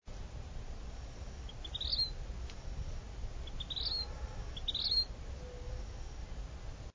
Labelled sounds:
Vermilion Flycatcher (Pyrocephalus obscurus)
- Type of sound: song
- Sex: male
- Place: Hato La Hidra, Las Vegas, Cojedes 9.21, -68.32, Venezuela
- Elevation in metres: 110
- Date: 2002-02-14 18:30
- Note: Songs and bill-snap of two displaying males. Cattle pasture with tall native trees for shadow